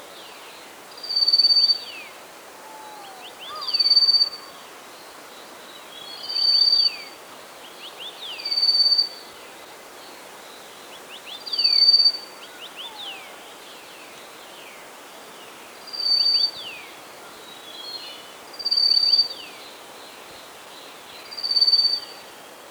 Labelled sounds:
Rufous-faced Warbler (Abroscopus albogularis)
- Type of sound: song
- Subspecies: fulvifacies
- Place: Ginkgo Hotel Hsi-Tau, Nantou County, Taiwan
- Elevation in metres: 1100
- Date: 1983-03-27 08:20